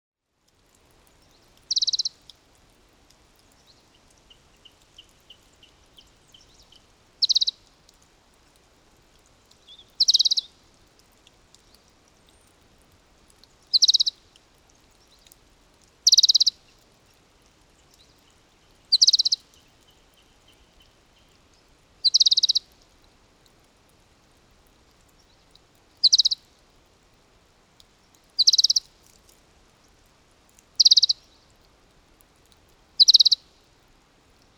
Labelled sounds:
Ultramarine Flycatcher (Ficedula superciliaris)
- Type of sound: song
- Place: Lidder Valley, left bank upstream from Lidderwat, Jammu and Kashmir, India
- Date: 2019-06-23 7:47